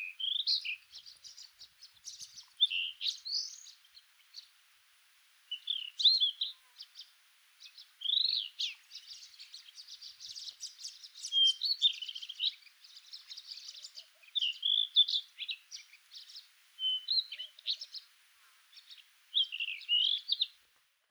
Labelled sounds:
Rufous-tailed Scrub Robin (Cercotrichas galactotes)
- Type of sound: song